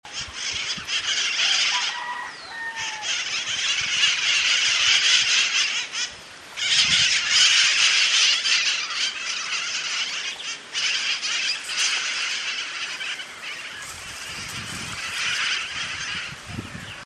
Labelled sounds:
Red-masked Parakeet (Psittacara erythrogenys)
- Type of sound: flight call
- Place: Carretera Limón - La Victoria, Macará, Loja, Ecuador
- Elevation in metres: 950
- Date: 2011-11-18 08:00